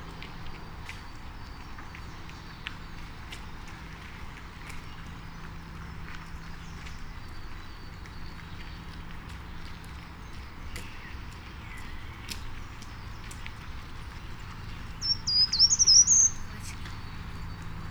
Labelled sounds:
Short-toed Treecreeper (Certhia brachydactyla)